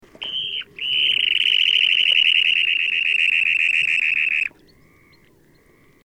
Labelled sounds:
Dunlin (Calidris alpina)
- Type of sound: flight call
- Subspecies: arcticola
- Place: Utqiagvik, North Slope, Alaska, United States
- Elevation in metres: 10
- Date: 2018-06-08 14:00
- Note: Display call